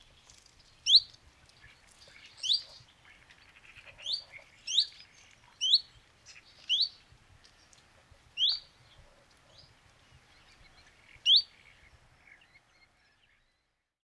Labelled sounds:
Common Chiffchaff (Phylloscopus collybita)
- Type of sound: call
- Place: Pouillenay, Côte-d'Or, Bourgogne-Franche-Comté, France
- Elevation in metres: 360
- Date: 2022-02-11 10:50